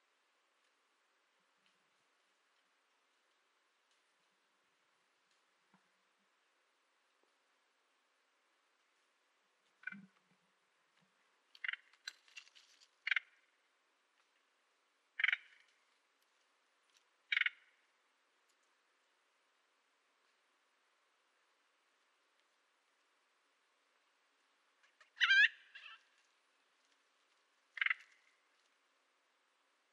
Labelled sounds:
Ruddy Foliage-gleaner (Clibanornis rubiginosus)